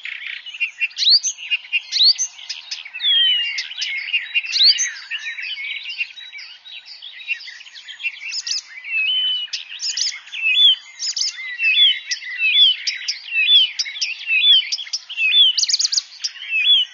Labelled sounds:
Blyth's Reed Warbler (Acrocephalus dumetorum)